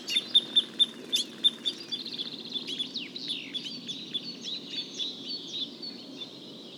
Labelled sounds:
Parrot Crossbill (Loxia pytyopsittacus)